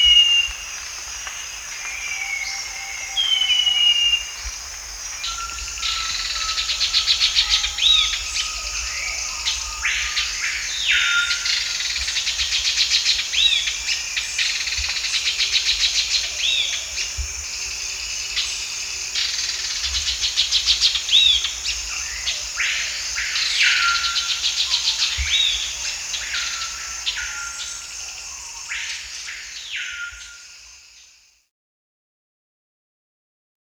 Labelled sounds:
Collared Gnatwren (Microbates collaris)
- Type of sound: song